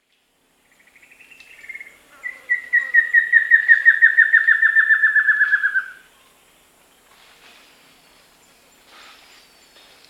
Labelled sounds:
Scarlet-rumped Trogon (Harpactes duvaucelii)
- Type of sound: song
- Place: Lower Kinabatangan River, Sabah, Borneo, Malaysia
- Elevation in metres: 20
- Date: 2015-07-23 08:30